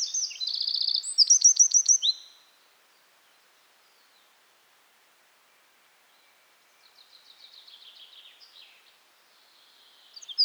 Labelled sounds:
Eurasian Wren (Troglodytes troglodytes)
- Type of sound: song